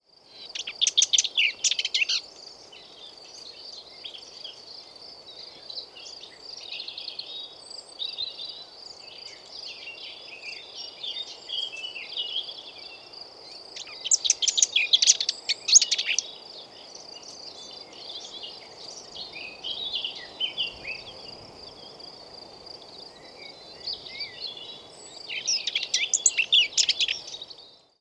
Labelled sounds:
Subalpine Warbler (Sylvia cantillans)
- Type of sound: song
- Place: Causses du Quercy Natural Regional Park (near Caniac-du-Causse), Lot, Occitanie, France
- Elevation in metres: 400
- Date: 2021-04-17 18:25
- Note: Same bird as XC640615. High-pass filtered (500Hz, 6dB). fr2-le + pro mini parabolic